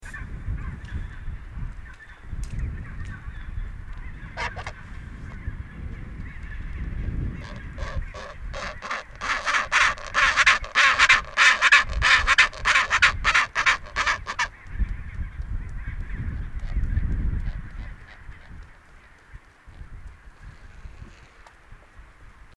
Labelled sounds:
Chinstrap Penguin (Pygoscelis antarcticus)
- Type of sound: call
- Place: Deception Island, Antarctica
- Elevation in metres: 20
- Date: 2015-12-16 10:00